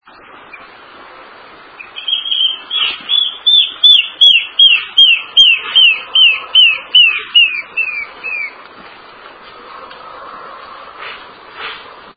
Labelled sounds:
Pale-tipped Inezia (Inezia caudata)
- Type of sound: song
- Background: Hoatzin (Opisthocomus hoazin)
- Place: Paz de Ariporo, Casanare, Colombia
- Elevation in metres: 129
- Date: 2013-12-17 08:30